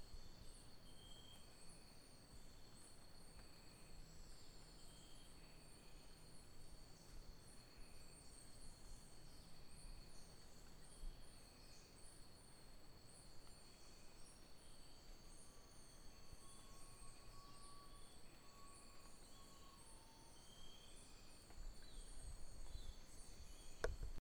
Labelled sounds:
Black Tinamou (Tinamus osgoodi)
- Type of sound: song